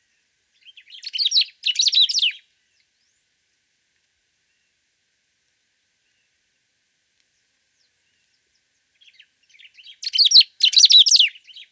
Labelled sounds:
Black-throated Saltator (Saltatricula atricollis)
- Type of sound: song